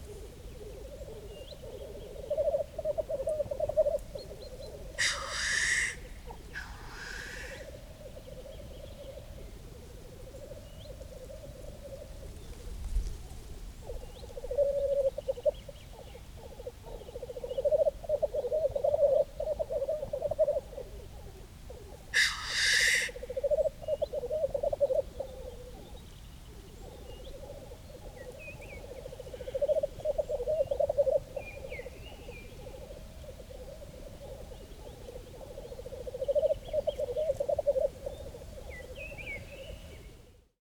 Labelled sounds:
Black Grouse (Lyrurus tetrix)
- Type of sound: song